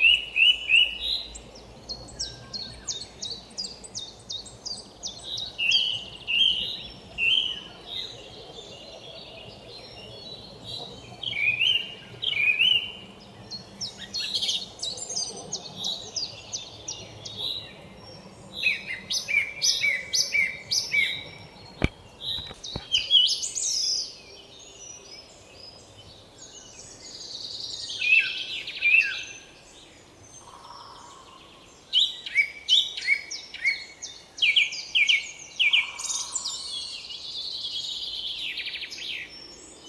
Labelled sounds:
Song Thrush (Turdus philomelos)
- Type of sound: song